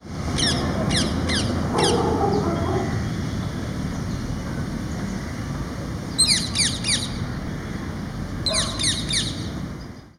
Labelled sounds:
Rose-ringed Parakeet (Psittacula krameri)
- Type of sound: call
- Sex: male
- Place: Kathmandu, Bagmati, Central Development Region, Nepal
- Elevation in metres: 1300
- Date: 2019-07-31 04:00